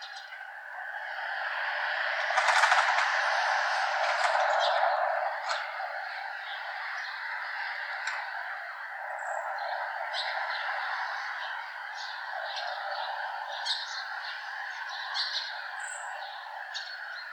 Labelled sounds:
Eurasian Tree Sparrow (Passer montanus)
- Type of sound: song